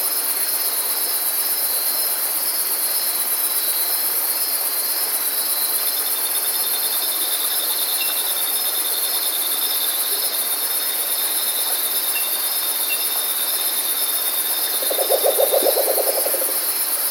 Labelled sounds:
Band-bellied Owl (Pulsatrix melanota)
- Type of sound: song